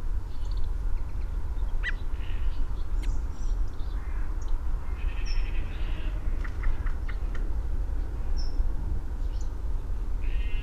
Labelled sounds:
Redwing (Turdus iliacus)